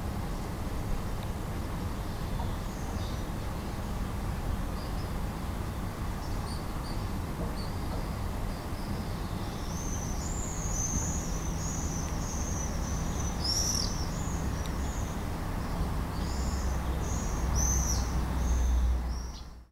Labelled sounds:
Common Swift (Apus apus)
- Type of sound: call